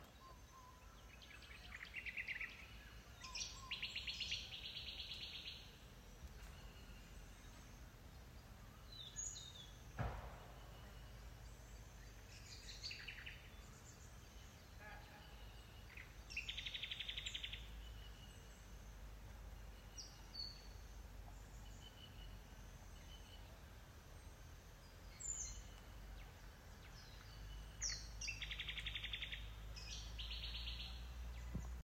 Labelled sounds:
Brown Honeyeater (Lichmera indistincta)
- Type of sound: call, song
- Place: Peak Crossing, City of Ipswich, Queensland, Australia
- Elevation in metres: 70
- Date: 2022-09-12 16:00
- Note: In undergrowth behind my accommodation at Ivory's Rock Conference Centre